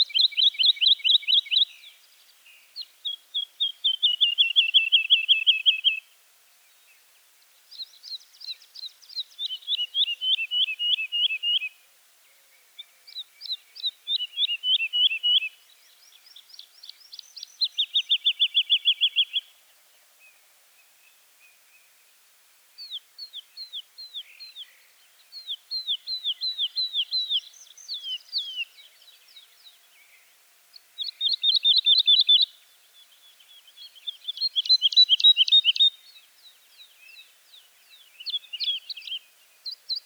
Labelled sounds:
Woodlark (Lullula arborea)
- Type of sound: song